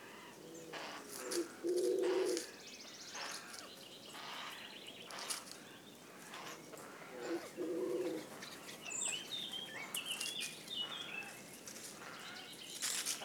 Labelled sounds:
Common Wood Pigeon (Columba palumbus)
- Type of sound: song